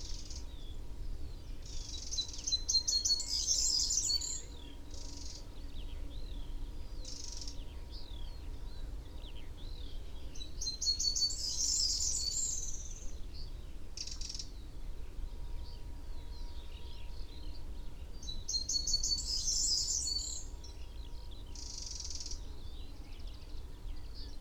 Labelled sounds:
Corn Bunting (Emberiza calandra)
- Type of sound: song